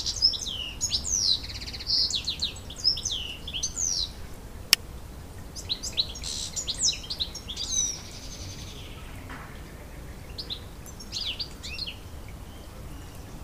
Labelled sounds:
European Goldfinch (Carduelis carduelis)